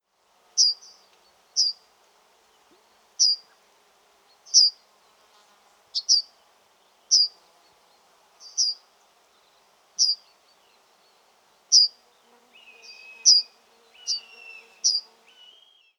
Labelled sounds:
Yellowhammer (Emberiza citrinella)
- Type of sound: alarm call
- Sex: female
- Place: Mélagues, Aveyron, Occitanie, France
- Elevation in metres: 900
- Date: 2020-07-19 07:22
- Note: Same bird as XC579465. High-pass filtered (1500Hz, 6dB)